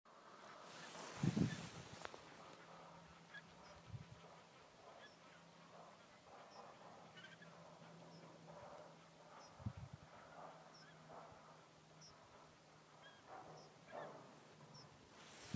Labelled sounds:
Eurasian Curlew (Numenius arquata)
- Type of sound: flight call
- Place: Rochford District (near Great Wakering), Essex, England, United Kingdom
- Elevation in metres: 0
- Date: 2017-03-02 15:00
- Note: A flock of 34 curlews passing low overhead; moving from intertidal mudflat feeding areas to a nearby high-tide roost. This call is rarely heard amongst curlew